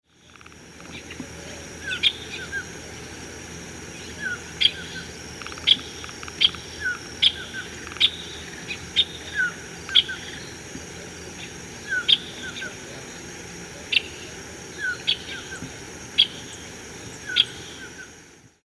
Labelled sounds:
Pacific Hornero (Furnarius cinnamomeus)
- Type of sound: call
- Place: Santo Domingo: 'Tinalandia', Ecuador
- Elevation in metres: 850
- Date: 1995-08-26 18:00